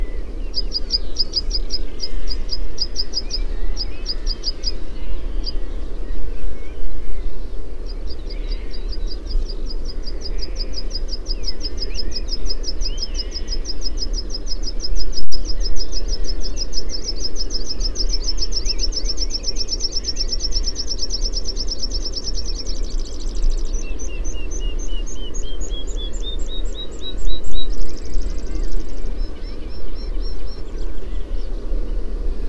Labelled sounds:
Meadow Pipit (Anthus pratensis)
- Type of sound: song
- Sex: male
- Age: adult
- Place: Tacumshin Lake (East End), County Wexford, Ireland
- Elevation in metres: 0
- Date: 2022-05-08 06:30
- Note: Full song